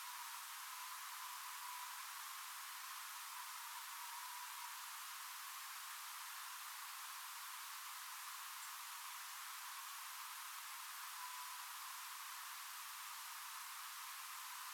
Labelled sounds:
Tawny Owl (Strix aluco)
- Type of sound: call